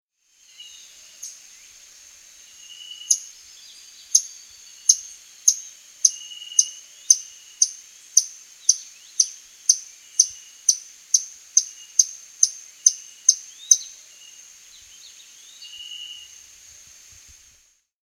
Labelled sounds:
Yellow-browed Tody-Flycatcher (Todirostrum chrysocrotaphum)
- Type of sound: song
- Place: ACTS Explornapo, Loreto, Peru
- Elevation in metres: 120
- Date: 2010-07-25 6:30